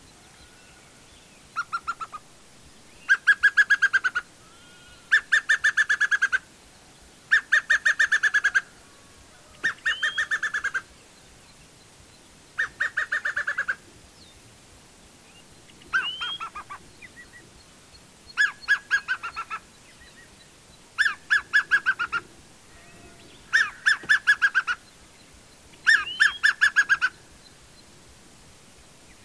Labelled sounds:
Pale Chanting Goshawk (Melierax canorus)
- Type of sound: call
- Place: Grahamstown, Western District, Eastern Cape, South Africa
- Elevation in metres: 500
- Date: 2016-01-09 09:30